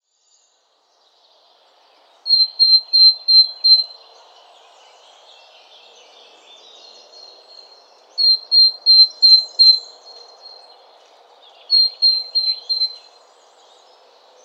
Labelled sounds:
Great Tit (Parus major)
- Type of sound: song, Two song types
- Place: Sisalde, Ames, A Coruña, Galicia, Spain
- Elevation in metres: 30
- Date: 2024-04-21 09:30